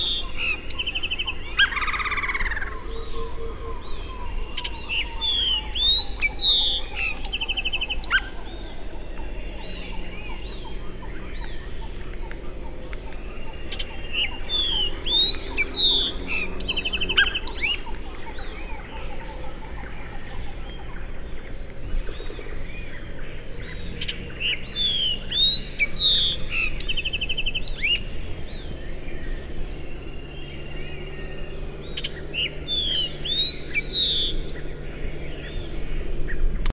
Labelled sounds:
Epaulet Oriole (Icterus cayanensis)
- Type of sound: song